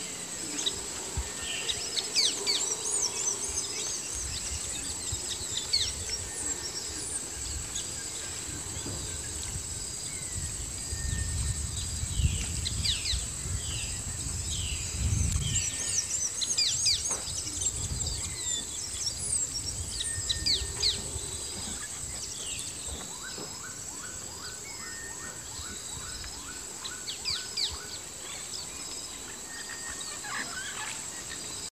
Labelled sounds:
Grey-capped Flycatcher (Myiozetetes granadensis)
- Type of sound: dawn vocalizations